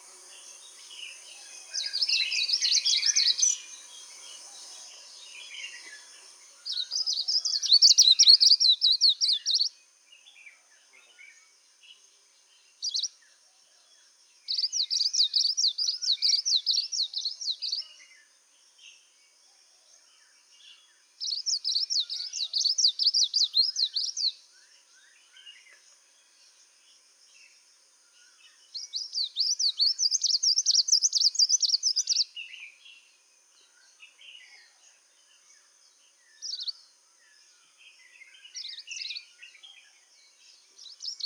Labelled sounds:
Two-barred Warbler (Phylloscopus plumbeitarsus)
- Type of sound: call, song
- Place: Pak Sha O, Sai Kung District, New Territories, Hong Kong, China
- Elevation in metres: 70
- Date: 2020-05-07 06:00
- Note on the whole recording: Edge of evergreen broadleaf secondary forest. Normalised, 7dB NR, 12dB HP 1kHz